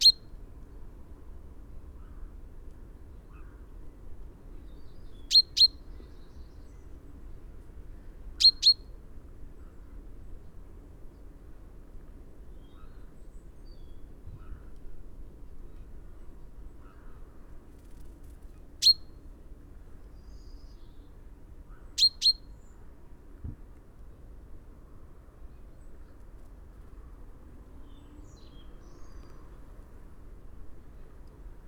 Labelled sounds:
Common Chaffinch (Fringilla coelebs)
- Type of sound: call
- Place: Ryedale District (near Weaverthorpe), North Yorkshire, England, United Kingdom
- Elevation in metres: 100
- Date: 2018-01-30 07:50